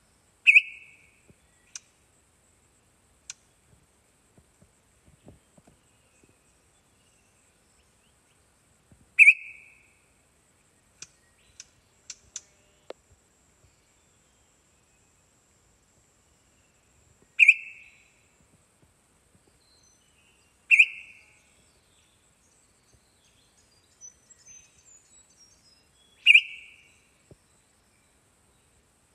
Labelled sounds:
Rufous Scrubbird (Atrichornis rufescens)